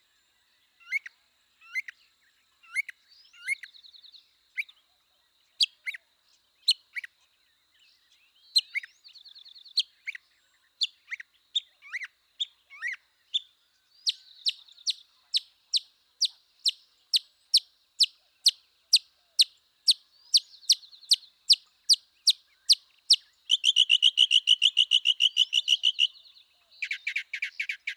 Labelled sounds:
Northern Mockingbird (Mimus polyglottos)